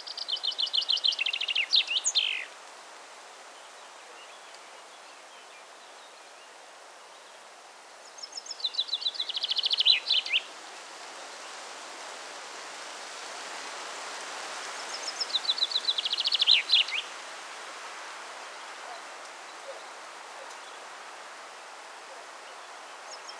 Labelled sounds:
Common Chaffinch (Fringilla coelebs)
- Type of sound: song